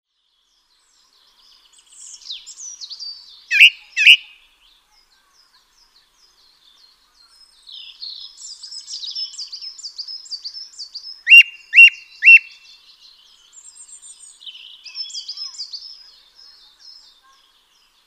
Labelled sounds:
Ring Ouzel (Turdus torquatus)
- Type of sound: song
- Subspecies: alpestris
- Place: Vysoké Tatry, Poprad District, Prešov Region, Slovakia
- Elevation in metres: 1400
- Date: 2017-05-06